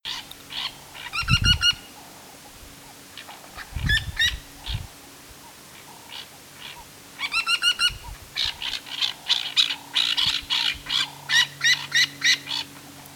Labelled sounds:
Red-throated Wryneck (Jynx ruficollis)
- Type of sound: call
- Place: Grahamstown, Western District, Eastern Cape, South Africa
- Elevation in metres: 460
- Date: 2015-06-06 11:00
- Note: Calls given in duet between two birds from elevated perches above typical karooid habitat. Includes excited chattering calls